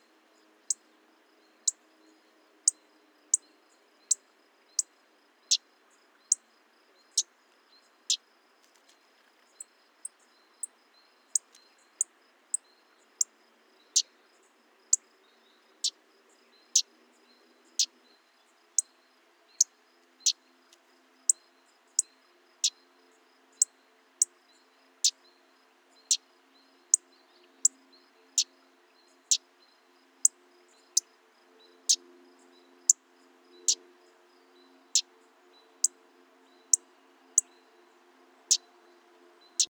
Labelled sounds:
Common Yellowthroat (Geothlypis trichas)
- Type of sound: call